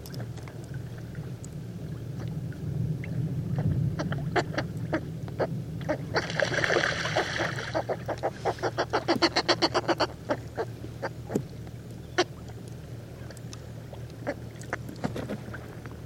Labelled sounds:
Northern Fulmar (Fulmarus glacialis)
- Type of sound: call